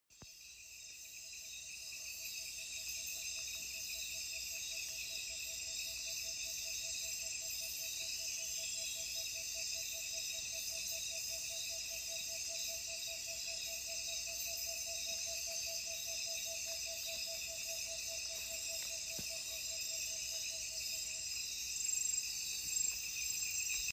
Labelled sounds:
Tawny-bellied Screech Owl (Megascops watsonii)
- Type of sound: song
- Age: adult
- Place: Puerto Nariño, Amazonas, Colombia
- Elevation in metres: 100
- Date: 2022-05-06 20:30